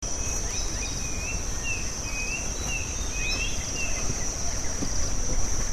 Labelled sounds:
Klaas's Cuckoo (Chrysococcyx klaas)
- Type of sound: song
- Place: Kisere Forest (2X2kms) next to Kakamega Forest, Kenya
- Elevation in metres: 1600
- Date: 2012-04-08